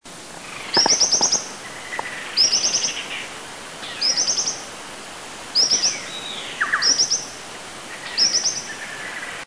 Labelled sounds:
White-lored Tyrannulet (Ornithion inerme)
- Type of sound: song
- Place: Pernambuco, Igarassu, Usina São José, Brazil
- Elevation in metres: 4
- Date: 2005-10-10